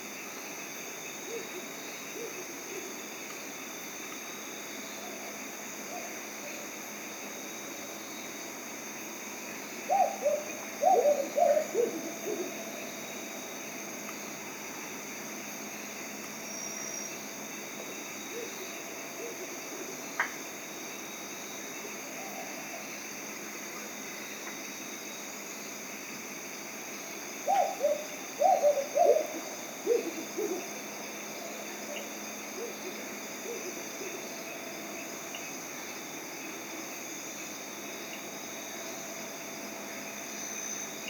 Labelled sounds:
African Wood Owl (Strix woodfordii)